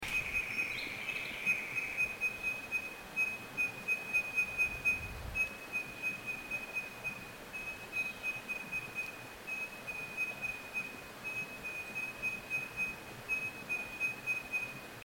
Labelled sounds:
Grey-headed Robin (Heteromyias cinereifrons)
- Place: Mt. Lewis, Julatten, Queensland, Australia
- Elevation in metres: 1000
- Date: 2021-04-08 10:00